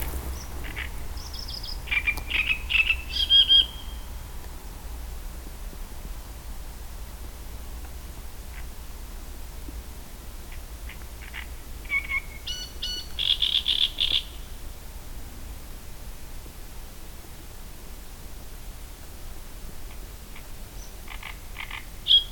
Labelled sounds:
Great Reed Warbler (Acrocephalus arundinaceus)
- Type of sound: song
- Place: Boda, Falun Municipality, Dalarnas län, Sweden
- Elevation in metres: 120
- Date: 2017-06-17 00:30
- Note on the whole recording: The file is not filtered just amplified. It was a rather small area with reed nearby the mouth of a creek